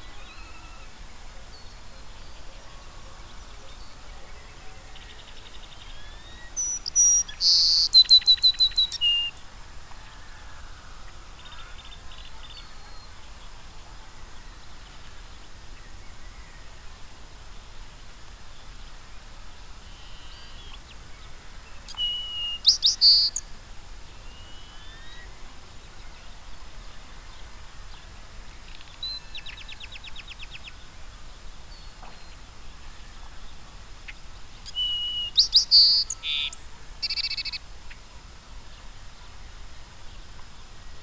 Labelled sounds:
Song Sparrow (Melospiza melodia)
- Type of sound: song